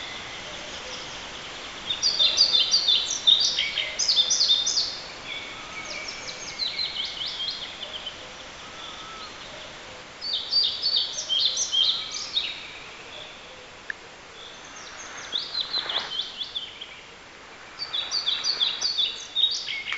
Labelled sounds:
European Pied Flycatcher (Ficedula hypoleuca)
- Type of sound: song